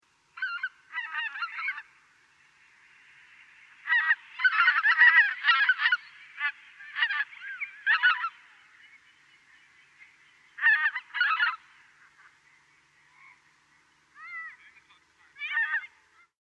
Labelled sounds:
Greater White-fronted Goose (Anser albifrons)
- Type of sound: call
- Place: Westernieland, Groningen, Netherlands
- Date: 2008-02-09 16:00
- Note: Group flying over